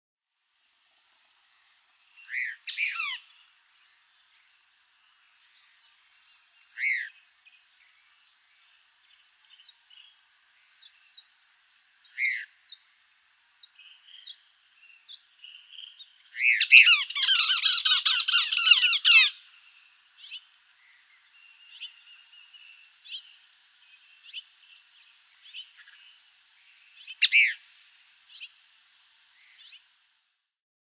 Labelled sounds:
Cassin's Kingbird (Tyrannus vociferans)
- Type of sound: call
- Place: Otay Lakes, San Diego Co., California, United States
- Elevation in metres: 140
- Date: 2013-01-31 08:34